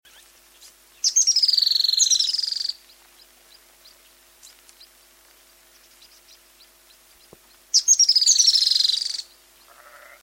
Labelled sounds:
Namaqua Warbler (Phragmacia substriata)
- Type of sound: song
- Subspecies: substriata
- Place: Karoopoort, South Africa
- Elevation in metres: 800
- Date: 2010-05-31 9:34
- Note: Strong response to playback from a pair